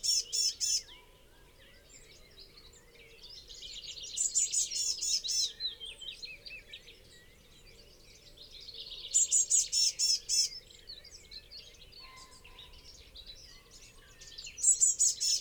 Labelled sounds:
Eurasian Blue Tit (Cyanistes caeruleus)
- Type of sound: call